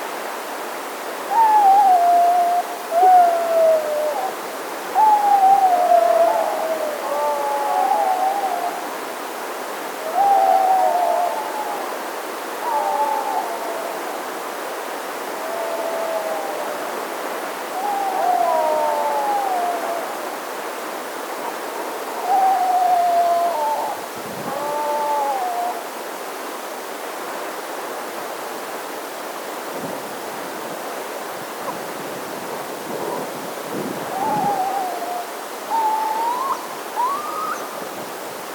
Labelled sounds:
Zino's Petrel (Pterodroma madeira)